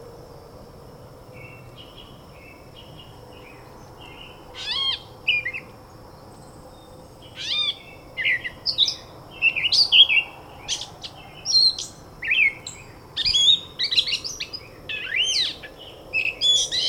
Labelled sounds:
Grey Catbird (Dumetella carolinensis)
- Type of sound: song